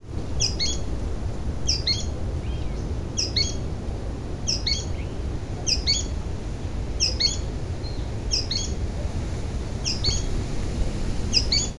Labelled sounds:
Sooty-fronted Spinetail (Synallaxis frontalis)
- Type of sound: song
- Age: adult
- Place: Luque, Central Department, Paraguay
- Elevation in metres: 70
- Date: 2023-10-04 15:30